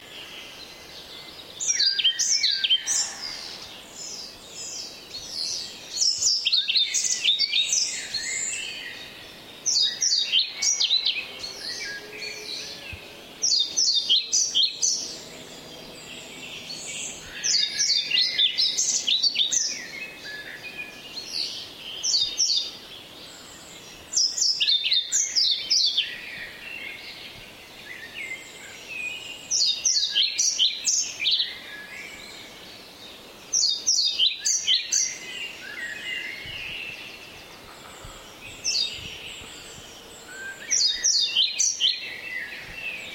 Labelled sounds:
European Pied Flycatcher (Ficedula hypoleuca)
- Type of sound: song
- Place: Winterswijk, Winterswijk, Gelderland, Netherlands
- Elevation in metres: 40
- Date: 2017-05-15 07:00